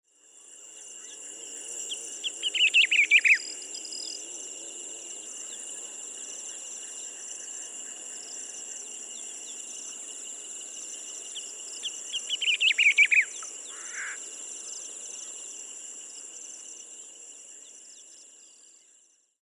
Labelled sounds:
Whistling Cisticola (Cisticola lateralis)
- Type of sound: song
- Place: Nsuta Forest, Ghana
- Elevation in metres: 60
- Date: 2017-11-06 16:44